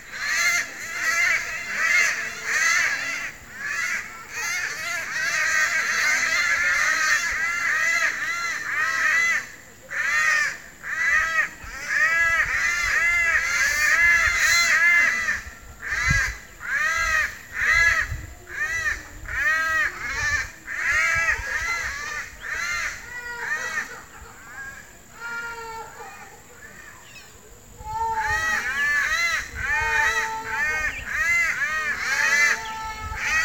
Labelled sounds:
Cuban Palm Crow (Corvus minutus)
- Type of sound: call